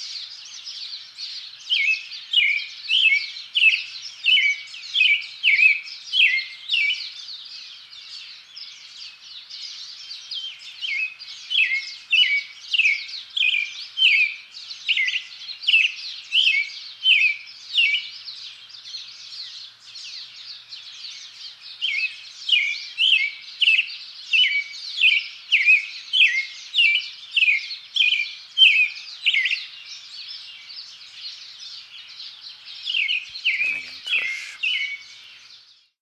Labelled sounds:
Black-billed Thrush (Turdus ignobilis)